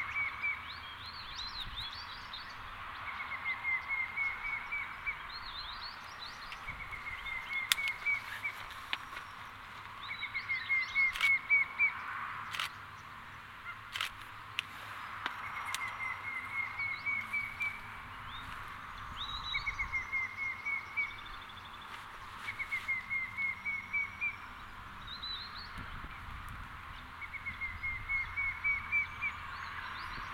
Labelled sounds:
Pallid Cuckoo (Cacomantis pallidus)
- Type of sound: call